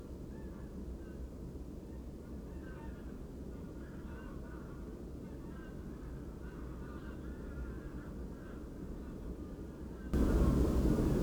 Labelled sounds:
Greylag Goose (Anser anser)
- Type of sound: nocturnal flight call
- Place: Tarnos, Landes, Nouvelle-Aquitaine, France
- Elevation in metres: 40
- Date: 2019-12-03 04:00